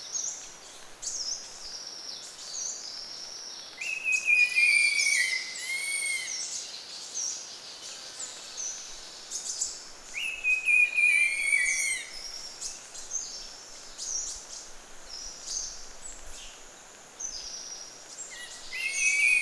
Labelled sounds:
Spectacled Barwing (Actinodura ramsayi)